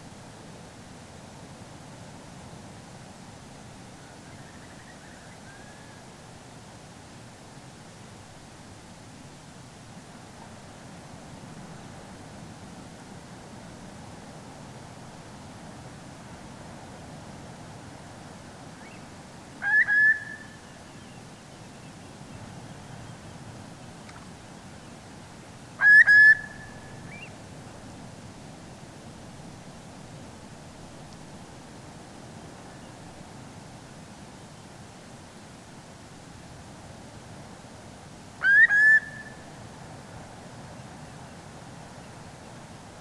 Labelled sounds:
Eurasian Curlew (Numenius arquata)
- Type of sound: nocturnal flight call